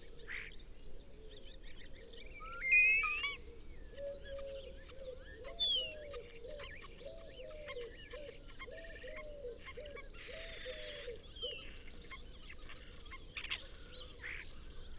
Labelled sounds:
Common Starling (Sturnus vulgaris)
- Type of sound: call